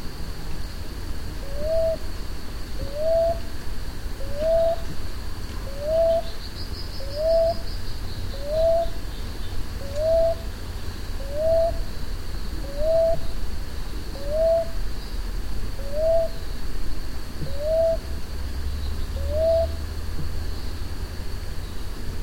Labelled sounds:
Common Ground Dove (Columbina passerina)
- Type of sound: call